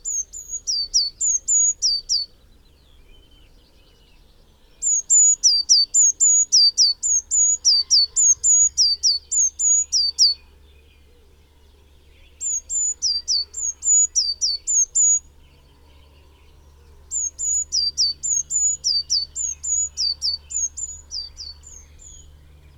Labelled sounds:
Eurasian Blue Tit (Cyanistes caeruleus)